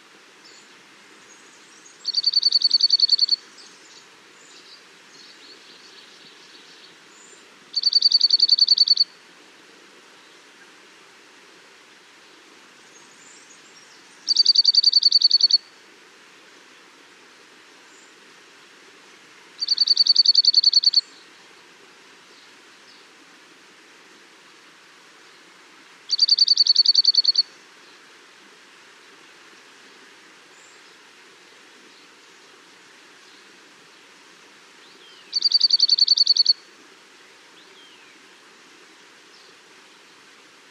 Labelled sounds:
Cirl Bunting (Emberiza cirlus)
- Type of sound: song